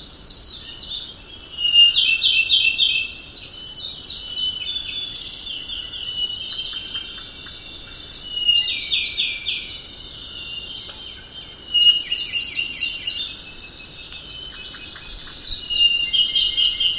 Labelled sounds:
Ryukyu Robin (Larvivora komadori)